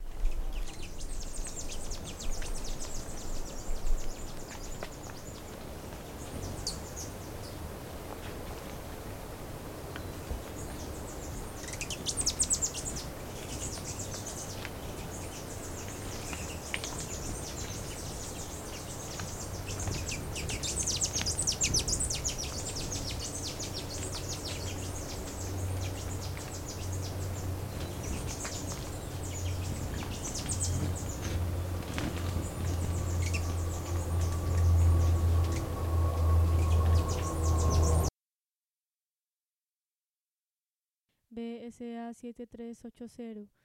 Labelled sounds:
Tyrian Metaltail (Metallura tyrianthina)
- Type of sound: song
- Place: La Cristalina, Aranzazu, Caldas, Colombia
- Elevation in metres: 3300
- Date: 2002-02-19